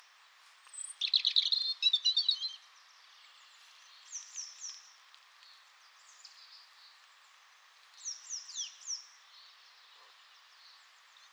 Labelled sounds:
European Robin (Erithacus rubecula)
- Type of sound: song
- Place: Mézières-en-Brenne, Indre, Centre-Val de Loire, France
- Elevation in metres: 110
- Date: 2021-04-13 10:01